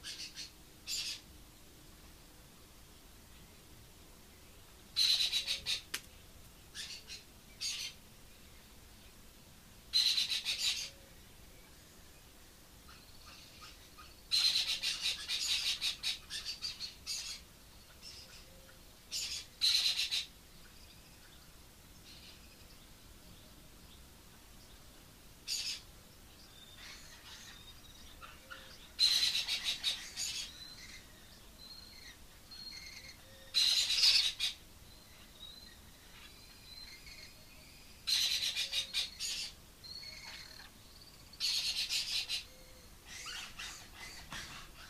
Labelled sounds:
Lesser Kestrel (Falco naumanni)